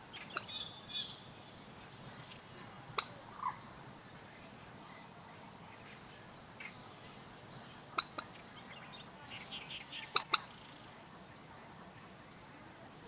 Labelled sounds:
Common Moorhen (Gallinula chloropus)
- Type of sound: call